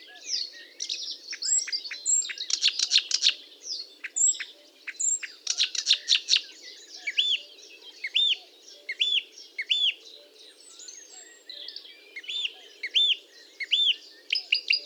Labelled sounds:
Marsh Warbler (Acrocephalus palustris)
- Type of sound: song